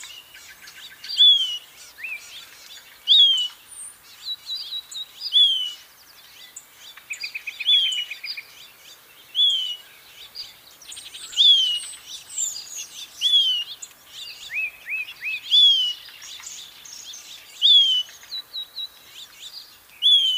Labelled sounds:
Say's Phoebe (Sayornis saya)